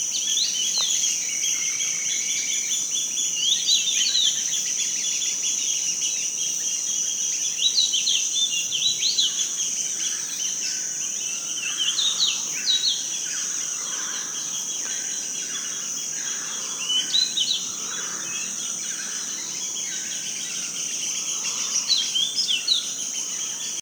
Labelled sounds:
Ashy-bellied White-eye (Zosterops citrinella)
- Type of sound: song